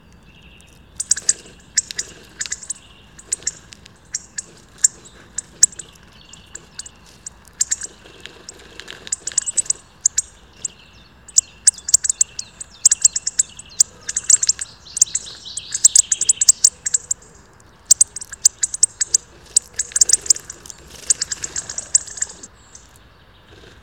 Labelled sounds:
Hawfinch (Coccothraustes coccothraustes)
- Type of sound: call
- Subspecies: coccothraustes
- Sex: male
- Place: Garderen, Barneveld, Gelderland, Netherlands
- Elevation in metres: 50
- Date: 2022-03-28 9:45
- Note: Several birds calling